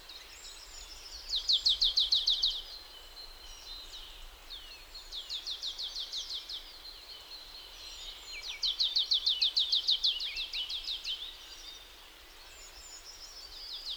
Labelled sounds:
Marsh Tit (Poecile palustris)